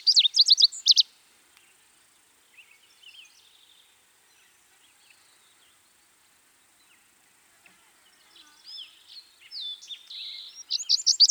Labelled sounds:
Lazuli Bunting (Passerina amoena)
- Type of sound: song